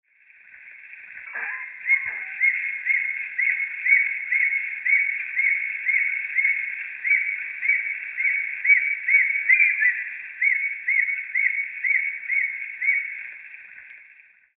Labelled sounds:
Crested Eagle (Morphnus guianensis)
- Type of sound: flight call
- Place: Sucumbíos: 'La Selva Jungle Lodge', n bank Río Napo, Ecuador
- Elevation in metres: 220